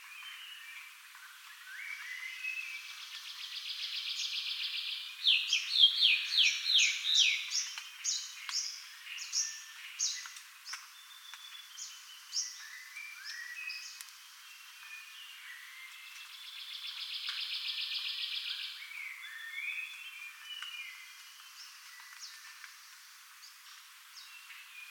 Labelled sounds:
Evergreen Forest Warbler (Bradypterus lopezi)
- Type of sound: song